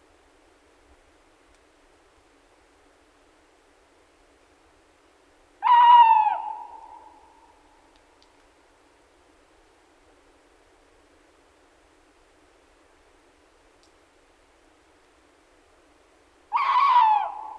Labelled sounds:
Tawny Owl (Strix aluco)
- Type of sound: song